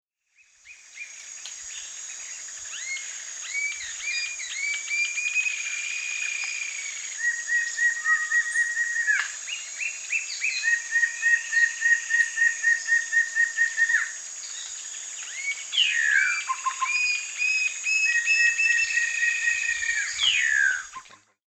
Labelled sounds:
Bluish-fronted Jacamar (Galbula cyanescens)
- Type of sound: song
- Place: Peruvian side of R’o Javar’ near Reserva Natural Palmar’, Loreto, Peru
- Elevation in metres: 50
- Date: 2010-08-06 16:00